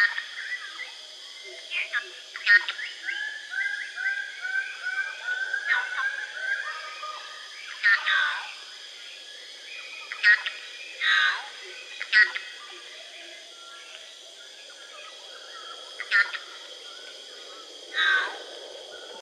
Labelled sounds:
Yellow-faced Myna (Mino dumontii)